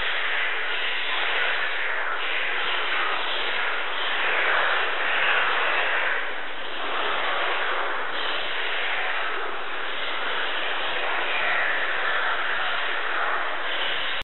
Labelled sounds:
Oilbird (Steatornis caripensis)
- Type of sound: song